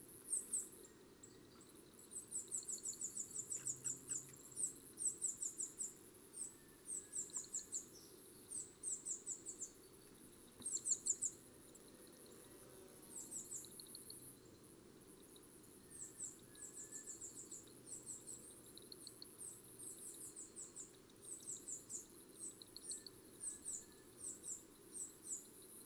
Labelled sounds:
Golden-collared Tanager (Iridosornis jelskii)
- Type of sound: call, song
- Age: adult
- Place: Chuspipata, La Paz, Bolivia
- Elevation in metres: 3000
- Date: 2023-12-27 10:49
- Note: Because I am not able to hear the bird singing we assume that it was this species. Please confirm